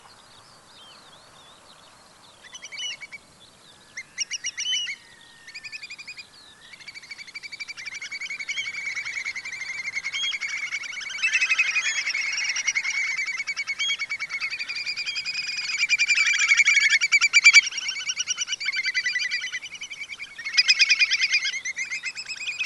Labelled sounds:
Eurasian Whimbrel (Numenius phaeopus)
- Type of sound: flight call
- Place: Coddstown, Wexford, County Wexford, Ireland
- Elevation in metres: 0
- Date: 2022-04-29 07:00